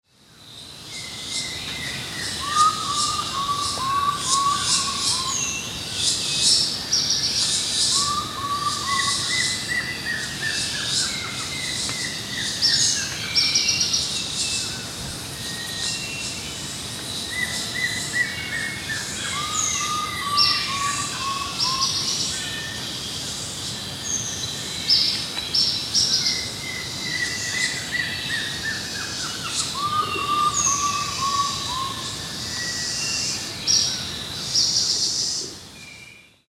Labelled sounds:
Rufous-bellied Nighthawk (Lurocalis rufiventris)
- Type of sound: song
- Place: Morona-Santiago: w-slope Cord. de Cutucú, Ecuador
- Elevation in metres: 1400
- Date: 2002-08-24 6:00